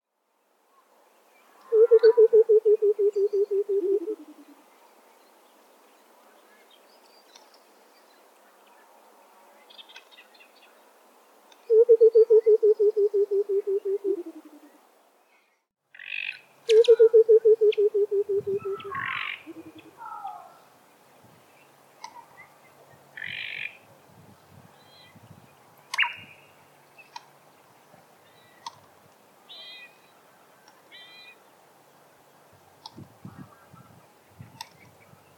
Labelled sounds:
Burchell's Coucal (Centropus burchellii)
- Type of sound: Children playing, alarm call, call
- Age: adult
- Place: City of Matlosana (near Klerksdorp), Southern DC, North West, South Africa
- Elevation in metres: 1400
- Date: 2021-06-19 08:30
- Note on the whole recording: Calling from well developed mixed thornveld against steep rocky hill. In second part of clip there is a sound like a fast camera shutter that ons of the birds was making. I believe this is call of aggression